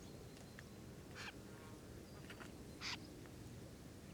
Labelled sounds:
Common Snipe (Gallinago gallinago)
- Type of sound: call, flight call
- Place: Wijk bij Duurstede, Wijk bij Duurstede, Utrecht, Netherlands
- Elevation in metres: 4
- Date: 2021-10-02 8:29
- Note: Flight call given during autumn migration. Olympus LS12 with 2 Primo EM 172 mics